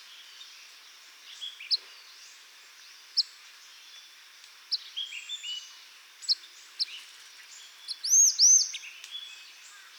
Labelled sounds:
Grey-chinned Minivet (Pericrocotus solaris)
- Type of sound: call
- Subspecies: griseogularis
- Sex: male
- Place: Pak Sha O, Sai Kung District, New Territories, Hong Kong, China
- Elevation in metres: 70
- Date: 2018-02-24 07:00
- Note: Evergreen broadleaf secondary forest edge. Perched alone in bare tree then flew off. Normalised, 12dB HP 1kHz